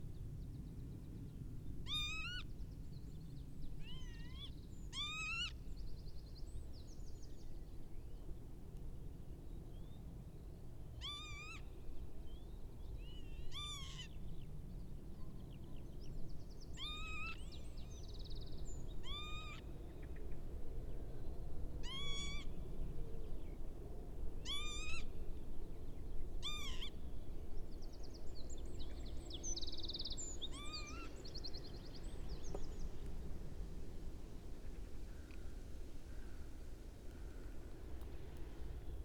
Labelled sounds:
Northern Lapwing (Vanellus vanellus)
- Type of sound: call
- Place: Ryedale District (near West Heslerton), North Yorkshire, England, United Kingdom
- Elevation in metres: 160
- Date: 2016-07-13 06:39